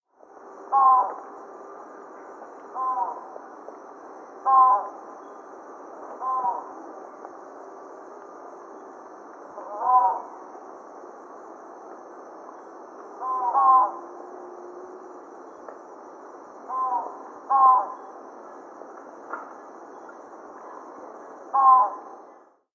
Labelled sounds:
Broad-billed Motmot (Electron platyrhynchum)
- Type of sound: ID certainty 100%. (Archiv. tape 544 side A track 33 seq. A)